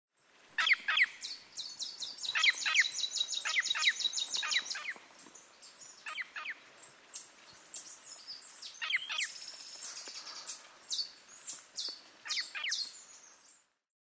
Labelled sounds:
Scaly-naped Amazon (Amazona mercenarius)
- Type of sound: call
- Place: Chamicero del Perijá Proaves Reserve, Cesar, Colombia
- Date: 2021-11-12 06:30